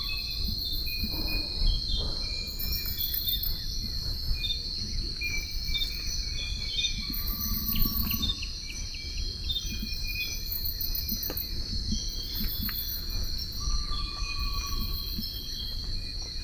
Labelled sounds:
Rufous Potoo (Nyctibius bracteatus)
- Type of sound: song